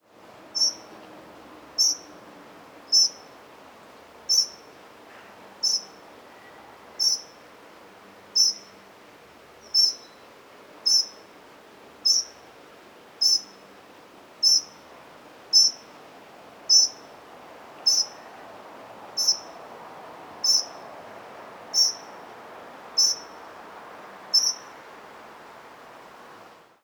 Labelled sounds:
Dunnock (Prunella modularis)
- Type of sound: begging call
- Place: Bruxelles, Bruxelles, Belgium
- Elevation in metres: 30
- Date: 2015-07-20 20:10
- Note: The juvenile was seen begging at an empty feeder in a verdant back garden in Brussels; parents not in sight. After I fetched the recorder, it flew to a bush 2m from me and continued begging as made this recording